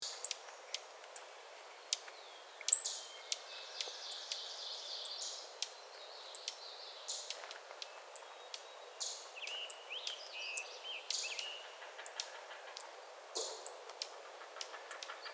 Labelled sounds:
Black-throated Blue Warbler (Setophaga caerulescens)
- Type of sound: call
- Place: Goshen, Hampshire Co., Massachusetts, United States
- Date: 2008-06-20 10:30
- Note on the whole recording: two call types in this cut, the high pitched call given in alarm and the lower pitched normal call note